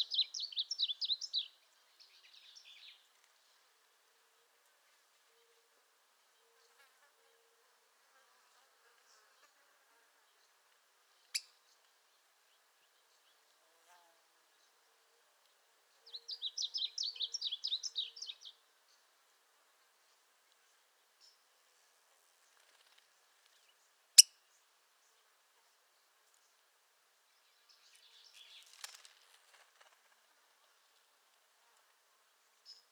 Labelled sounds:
Varied Bunting (Passerina versicolor)
- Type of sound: song